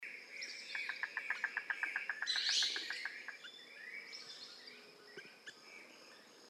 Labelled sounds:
Yellow-billed Cuckoo (Coccyzus americanus)
- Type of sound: call
- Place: Minas Nuevas, Álamos, Sonora, Mexico
- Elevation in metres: 400
- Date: 2018-07-26 06:41